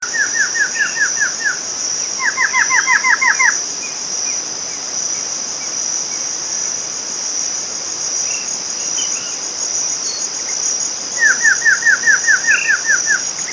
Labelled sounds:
Variable Antshrike (Thamnophilus caerulescens)
- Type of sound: song
- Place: Antonina, Parana Pousada Vila Flor Sede Orninthos, Brazil
- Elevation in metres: 120
- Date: 2019-04-15 17:25